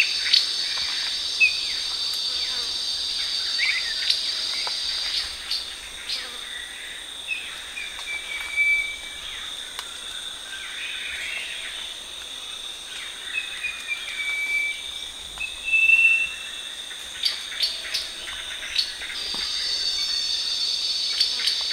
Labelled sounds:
Pale-breasted Illadopsis (Illadopsis rufipennis)